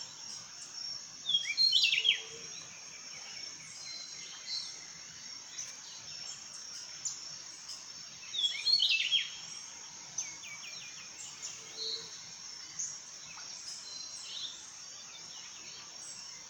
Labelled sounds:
Rufous-breasted Wren (Pheugopedius rutilus)
- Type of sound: song